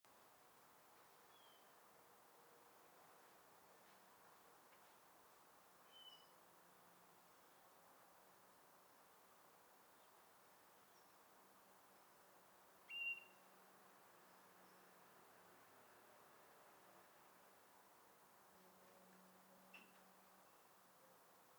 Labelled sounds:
European Golden Plover (Pluvialis apricaria)
- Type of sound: flight call
- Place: Arnhem, Arnhem, Gelderland, Netherlands
- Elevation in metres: 40
- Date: 2016-09-15 08:21